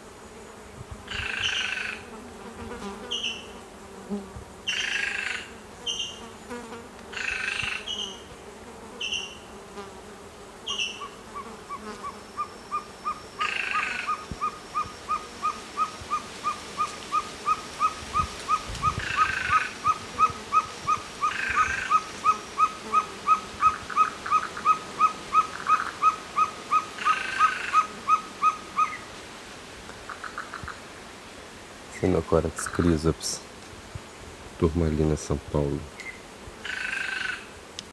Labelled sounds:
Plush-crested Jay (Cyanocorax chrysops)
- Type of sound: alarm call
- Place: Turmalina, SP, Brazil
- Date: 2009-12-26 10:50